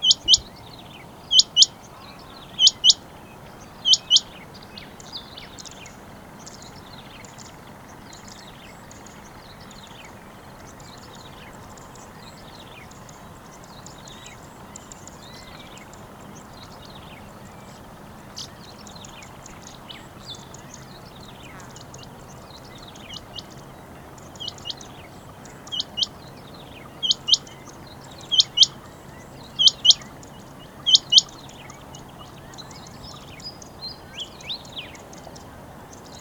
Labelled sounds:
Rain Quail (Coturnix coromandelica)
- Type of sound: song